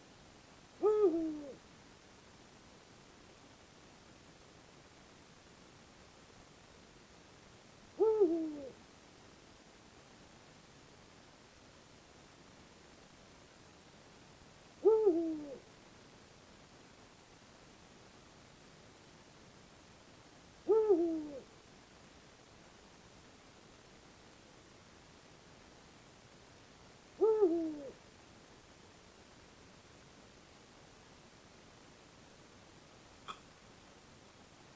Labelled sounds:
Eurasian Eagle-Owl (Bubo bubo)
- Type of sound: song